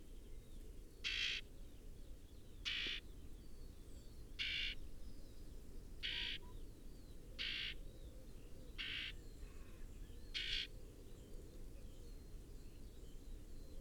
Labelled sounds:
Common Whitethroat (Curruca communis)
- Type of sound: call
- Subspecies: communis
- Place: Ryedale District (near West Heslerton), North Yorkshire, England, United Kingdom
- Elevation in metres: 160
- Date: 2018-07-24 05:44